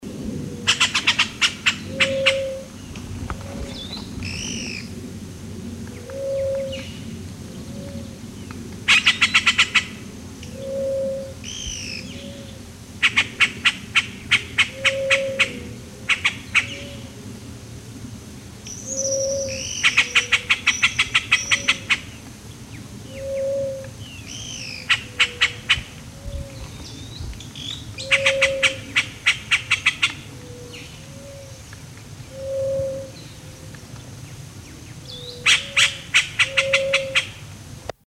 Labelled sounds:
Yellow-rumped Cacique (Cacicus cela)
- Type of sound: call
- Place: Finca La Pradera, Parroquia Remolinos, Municipio Puerto Lopez, Meta, Colombia
- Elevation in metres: 400
- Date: 2000-04-17 06:25